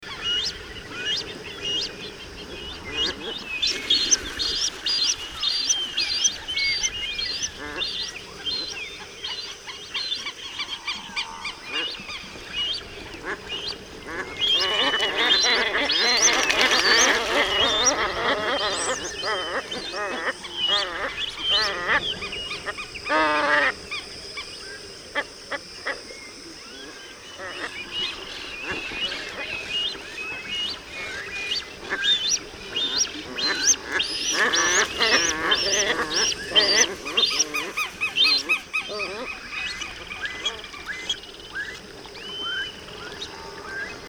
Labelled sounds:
Orinoco Goose (Neochen jubata)
- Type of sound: call
- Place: Barba Azul Nature Reserve, Beni, Bolivia
- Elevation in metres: 150
- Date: 2014-09-11 10:50
- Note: natural vocalizations; calls from a flock of 30 or so birds taking off from the edge of a river, in bursts of 2-4 birds at a time